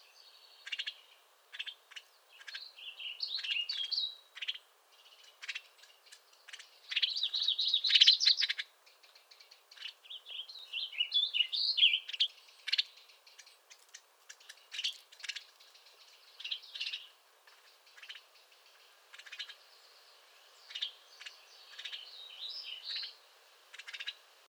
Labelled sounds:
Western Tanager (Piranga ludoviciana)
- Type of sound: alarm call